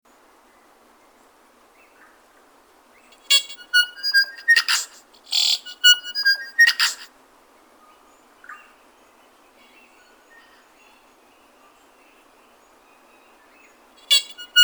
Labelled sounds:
Tui (Prosthemadera novaeseelandiae)
- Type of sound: song
- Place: Ulva Island, New Zealand
- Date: 2004-12-18